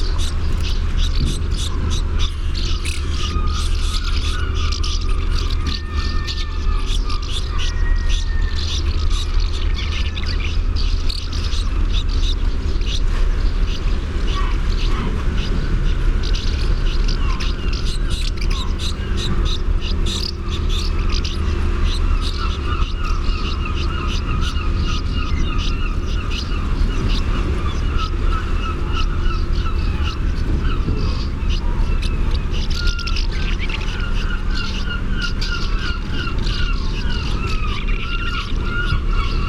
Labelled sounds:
Common House Martin (Delichon urbicum)